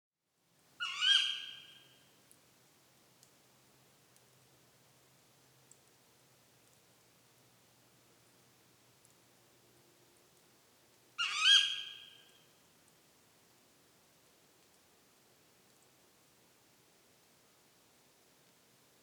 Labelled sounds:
Tawny Owl (Strix aluco)
- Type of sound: call
- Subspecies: willkonskii
- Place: Darkesh, Maneh Va Samalqan, North Khorasan Province, Iran
- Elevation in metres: 1600
- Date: 2022-04-30 01:25